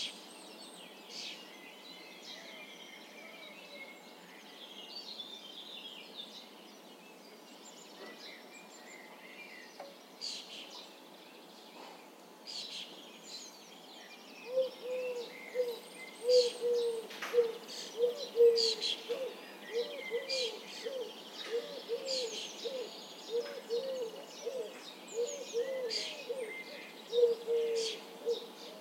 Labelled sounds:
Eurasian Collared Dove (Streptopelia decaocto)